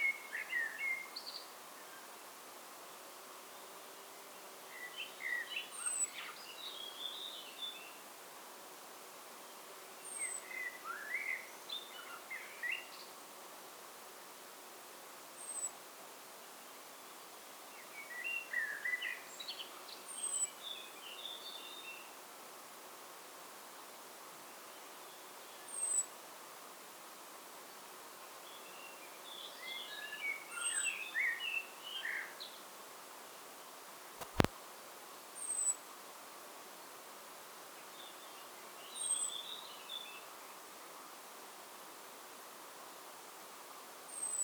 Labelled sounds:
European Robin (Erithacus rubecula)
- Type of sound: call